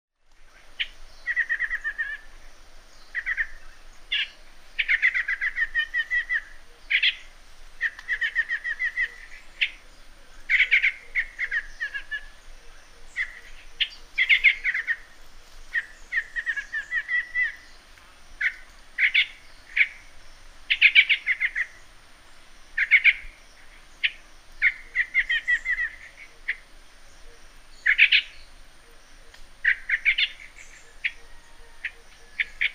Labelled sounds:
White-throated Greenbul (Phyllastrephus albigularis)
- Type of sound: song
- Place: Ebekawopa (Abrafo)--"stingless bee center" forest patch, Ghana
- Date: 2022-03-23 09:00